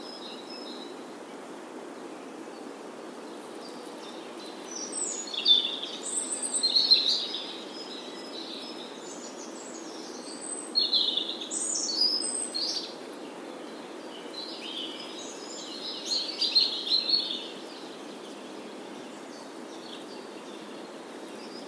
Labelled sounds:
European Robin (Erithacus rubecula)
- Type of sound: song